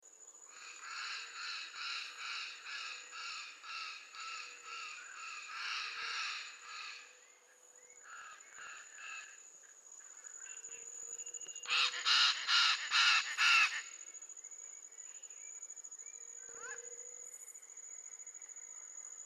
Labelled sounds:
Chestnut-fronted Macaw (Ara severus)
- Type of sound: call
- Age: adult
- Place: RN Chuchini, Beni Department, Bolivia
- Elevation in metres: 150
- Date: 2021-11-10 07:04
- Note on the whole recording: four birds in two pairs, perched and in flight, including at the end; perched for most of it, the more musical parts when perched